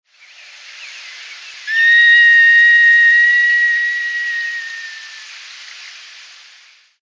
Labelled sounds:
Great Black Hawk (Buteogallus urubitinga)
- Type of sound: song
- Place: Ita Ibate, Corrientes, Argentina
- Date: 1999-11-19